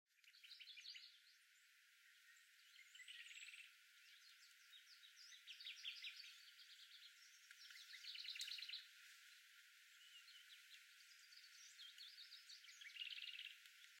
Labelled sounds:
Radde's Warbler (Phylloscopus schwarzi)
- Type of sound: song
- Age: adult
- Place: 怀北庄 (near Beijing), Bei Jing Shi, China
- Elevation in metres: 90
- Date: 2022-05-07 11:00